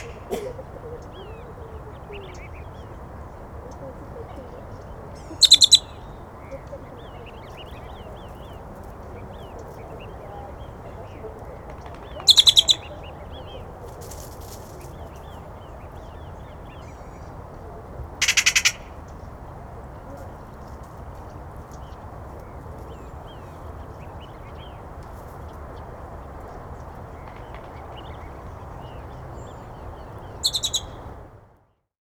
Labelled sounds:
Great-tailed Grackle (Quiscalus mexicanus)